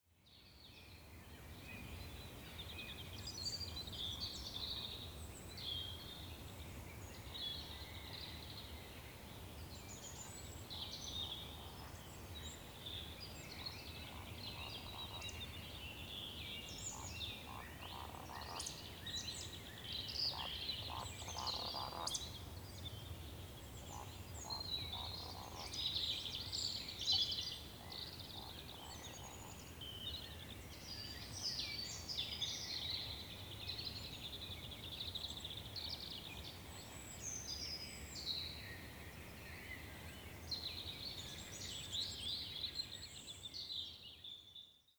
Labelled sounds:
Eurasian Woodcock (Scolopax rusticola)
- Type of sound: song
- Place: Naturpark Stromberg-Heuchelberg, Baden-Württemberg, Germany
- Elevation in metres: 300
- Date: 2021-05-23 21:47